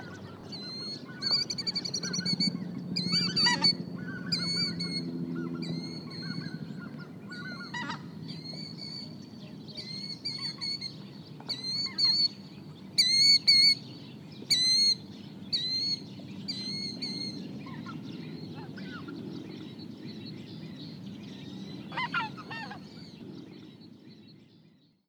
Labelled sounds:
Greater White-fronted Goose (Anser albifrons)
- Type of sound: flight call